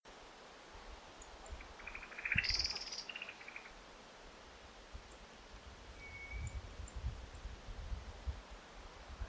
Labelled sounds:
White's Thrush (Zoothera aurea)
- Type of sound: call
- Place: Daegu, Daegu, South Korea
- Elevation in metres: 190
- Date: 2017-04-04 15:30